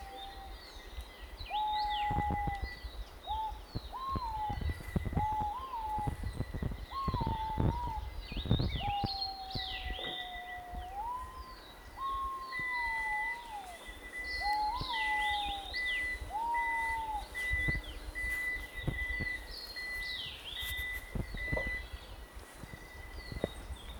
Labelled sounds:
White-bellied Green Pigeon (Treron sieboldii)
- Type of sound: song
- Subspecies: sieboldii
- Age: adult
- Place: Taiwan, Kaohsiung City
- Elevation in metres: 2200
- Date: 2021-04-16 05:37
- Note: A song sang from an individual within 10 meters, the volume was surprisingly not very loud. The beep-beep sound in the later half is from a car nearby